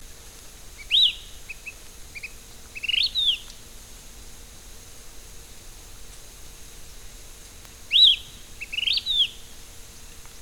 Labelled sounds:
Pileated Flycatcher (Xenotriccus mexicanus)
- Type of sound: song
- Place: Teotitlan, Oaxaca, Mexico
- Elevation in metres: 1500
- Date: 2001-03-21 09:30
- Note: ID certainty 100%. (Archiv. tape 125 side B track 39 seq. A)